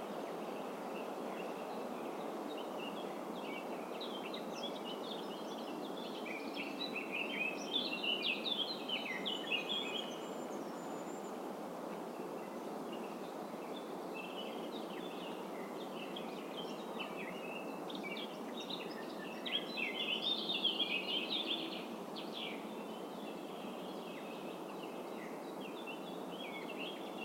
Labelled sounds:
Eurasian Blackcap (Sylvia atricapilla)
- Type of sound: song